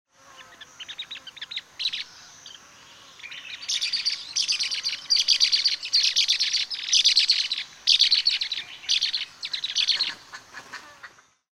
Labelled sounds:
Pied Kingfisher (Ceryle rudis)
- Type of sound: call
- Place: Farasutu Forest, Gambia
- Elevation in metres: 10
- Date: 2018-06-20 09:15